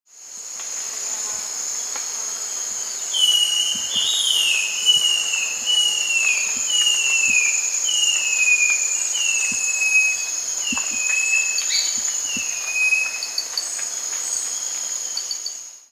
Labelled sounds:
Cinereous Mourner (Laniocera hypopyrra)
- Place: Piste du carbet Bonaventure, French Guiana
- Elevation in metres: 110
- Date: 2020-07-22 08:00